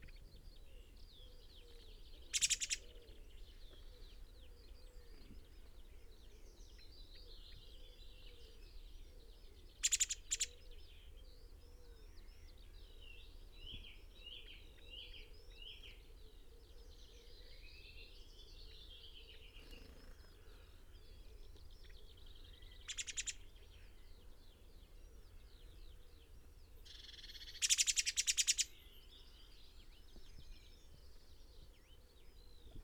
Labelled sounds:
Song Thrush (Turdus philomelos)